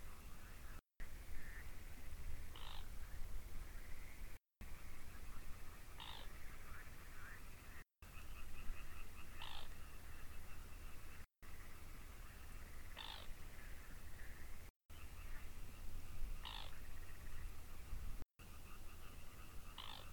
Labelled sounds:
Baillon's Crake (Zapornia pusilla)
- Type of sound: call